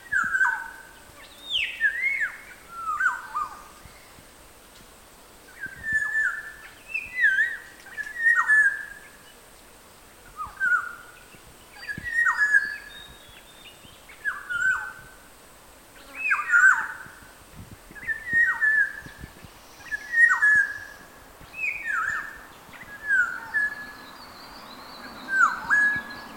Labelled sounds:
Maroon Oriole (Oriolus traillii)
- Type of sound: song